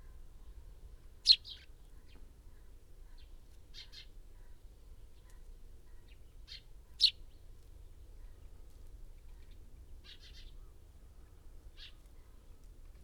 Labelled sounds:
Eurasian Tree Sparrow (Passer montanus)
- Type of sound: call